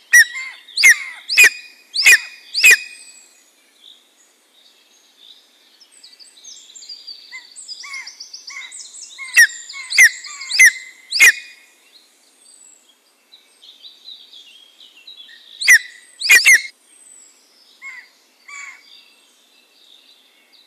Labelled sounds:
Lesser Spotted Eagle (Clanga pomarina)
- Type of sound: call